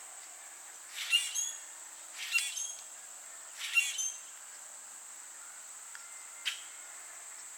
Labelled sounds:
Common Grackle (Quiscalus quiscula)
- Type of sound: call, song
- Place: Fort Collins, Larimer County, Colorado, United States
- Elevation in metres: 1600
- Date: 2015-09-26 09:15
- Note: Three song clauses followed by one "chuck" call. Recording amplified and filtered to remove noise from an airplane overhead